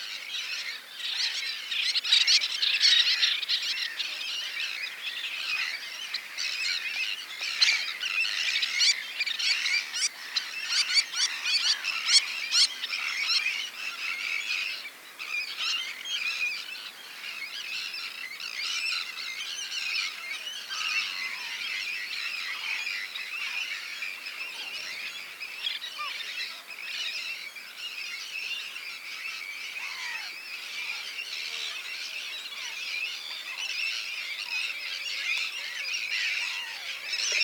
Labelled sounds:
Sandwich Tern (Thalasseus sandvicensis)
- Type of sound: flight call